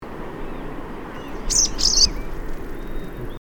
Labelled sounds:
Yellow-bellied Dacnis (Dacnis flaviventer)
- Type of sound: call
- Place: Cristalino Jungle Lodge, MT, Brazil
- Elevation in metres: 250
- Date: 2009-09-23 12:00
- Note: calls in flight